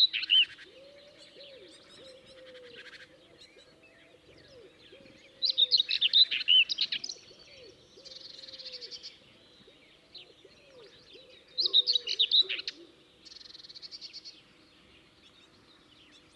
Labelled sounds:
Common Whitethroat (Curruca communis)
- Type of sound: song